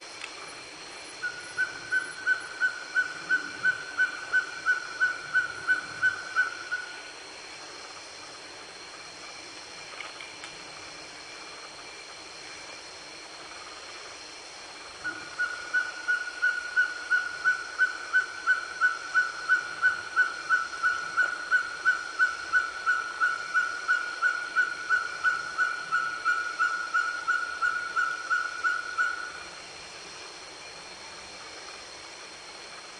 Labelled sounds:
Ferruginous Pygmy Owl (Glaucidium brasilianum)
- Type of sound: song
- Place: Campo Belo do Sul, Santa Catarina, Brazil
- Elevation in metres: 900
- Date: 2012-02-04 19:37